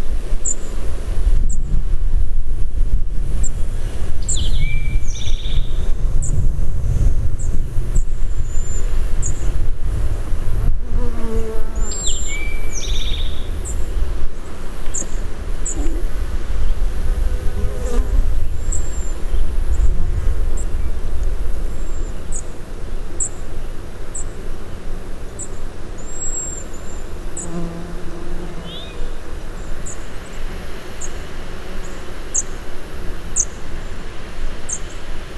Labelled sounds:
Eastern Towhee (Pipilo erythrophthalmus)